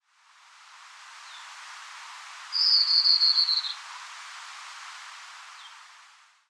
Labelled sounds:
Grey-throated Babbler (Stachyris nigriceps)
- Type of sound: call
- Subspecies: davisoni
- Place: Bukit Tinggi, Pahang, Malaysia
- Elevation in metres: 900
- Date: 2023-07-26 10:00